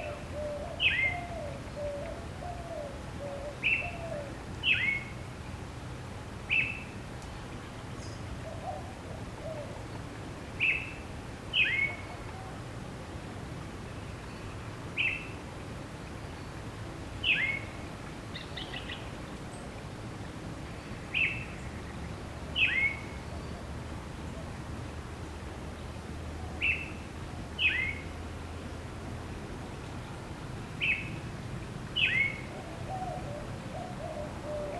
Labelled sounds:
Red-legged Thrush (Turdus plumbeus)
- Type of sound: song